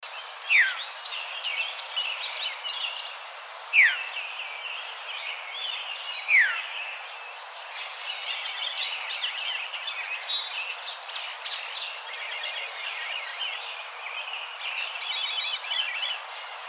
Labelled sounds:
Veery (Catharus fuscescens)
- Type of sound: call, song
- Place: Jon J Duerr Forest Preserve, Kane County, Illinois, United States
- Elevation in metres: 220
- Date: 2016-05-13 07:21